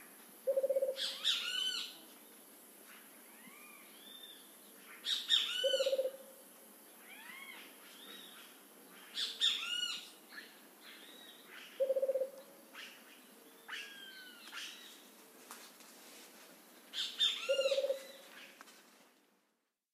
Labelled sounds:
Rufous-capped Motmot (Baryphthengus ruficapillus)
- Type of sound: song
- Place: Reserva Ecológica de Guapi Açu (REGUA), RJ, Brazil
- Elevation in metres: 30
- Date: 2015-09-17 10:00